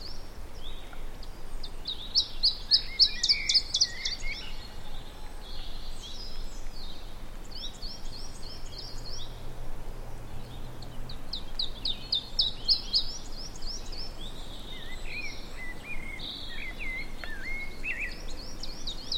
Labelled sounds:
Iberian Chiffchaff (Phylloscopus ibericus)
- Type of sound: subsong